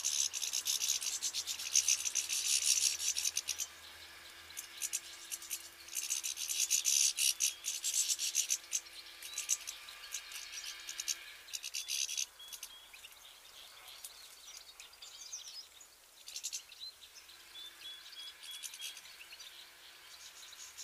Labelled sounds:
European Goldfinch (Carduelis carduelis)